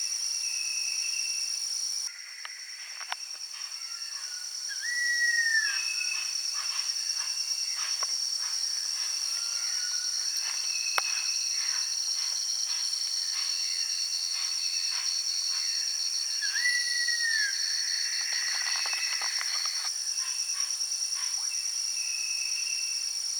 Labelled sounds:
Cinnamon Attila (Attila cinnamomeus)
- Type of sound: call